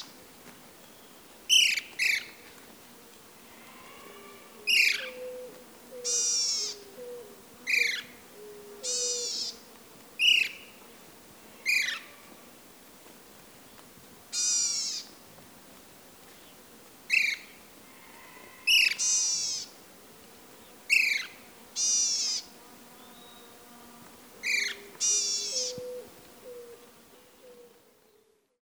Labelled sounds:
Streak-headed Woodcreeper (Lepidocolaptes souleyetii)